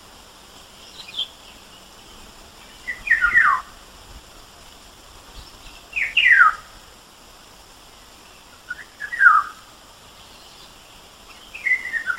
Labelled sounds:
Eurasian Golden Oriole (Oriolus oriolus)
- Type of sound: song